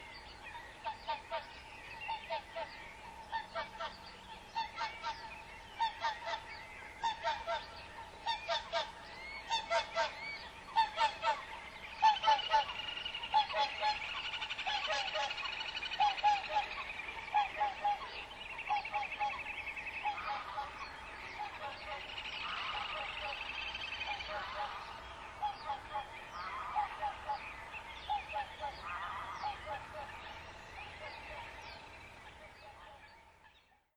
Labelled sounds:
Whooper Swan (Cygnus cygnus)
- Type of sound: flight call
- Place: Gmina Twardogóra (near Lędzina), milicki, Województwo dolnośląskie, Poland
- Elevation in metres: 130
- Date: 2015-04-10 04:12